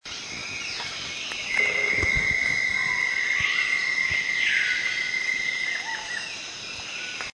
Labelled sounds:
Black-faced Antthrush (Formicarius analis)
- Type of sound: alarm call
- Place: Brazil Anavilhanas Jungle Lodge, municipality of Novo Airão, right bank of N, Brazil
- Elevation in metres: 100
- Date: 2008-08-28 08:00